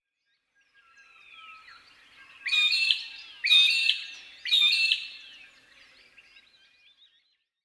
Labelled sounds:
Magpie-lark (Grallina cyanoleuca)
- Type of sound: song
- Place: Euabalong, New South Wales, Australia
- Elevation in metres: 170
- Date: 2013-10-10 08:30